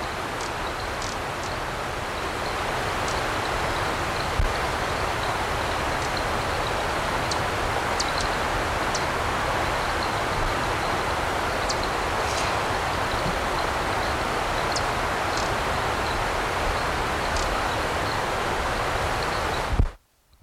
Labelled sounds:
Sparkling Violetear (Colibri coruscans)
- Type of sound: call